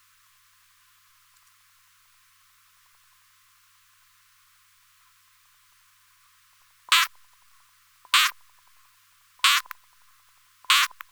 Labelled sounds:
More-modest Plump Bush-cricket (Isophya modestior)
- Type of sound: calling song